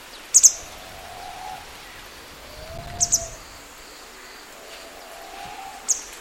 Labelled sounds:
Grey Wagtail (Motacilla cinerea)
- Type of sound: call
- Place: Tanahjampea island, Indonesia
- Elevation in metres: 90
- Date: 2014-10-07 10:00